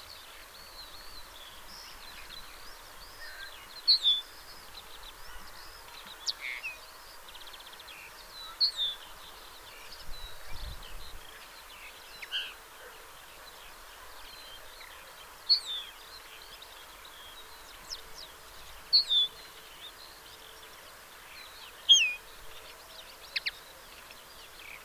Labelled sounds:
Common Linnet (Linaria cannabina)
- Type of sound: call